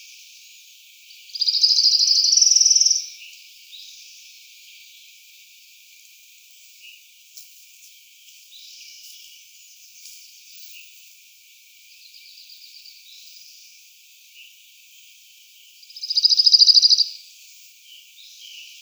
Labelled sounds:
Orange-crowned Warbler (Leiothlypis celata)
- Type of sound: song
- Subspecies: lutescens
- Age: adult
- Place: Bandon, Coos County, Oregon, United States
- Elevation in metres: 0
- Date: 2021-05-02 14:13